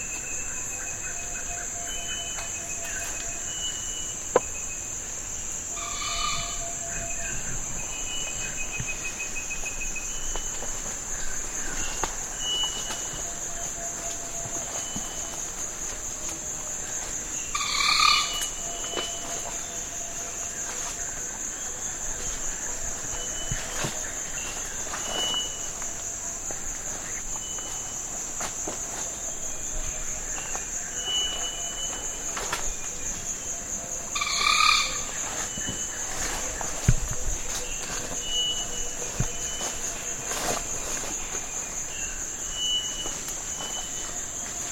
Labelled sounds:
Blackcap Illadopsis (Illadopsis cleaveri)
- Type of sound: song